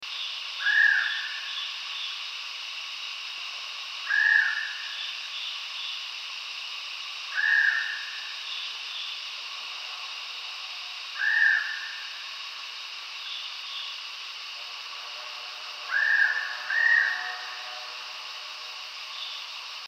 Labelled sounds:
Bronze-tailed Peacock-Pheasant (Polyplectron chalcurum)
- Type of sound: song
- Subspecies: chalcurum
- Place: Tapan Road, West Sumatra, Sumatra, Indonesia
- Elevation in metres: 1250
- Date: 2016-07-08 09:03